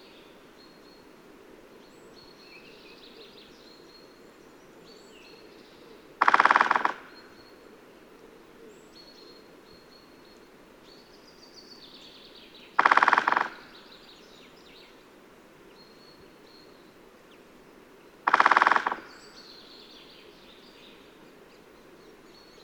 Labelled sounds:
Great Spotted Woodpecker (Dendrocopos major)
- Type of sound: drumming